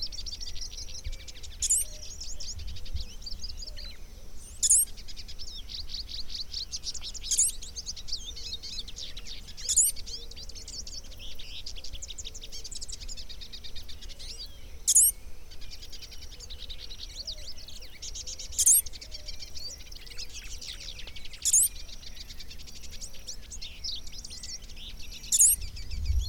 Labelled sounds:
Hooded Siskin (Spinus magellanicus)
- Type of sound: song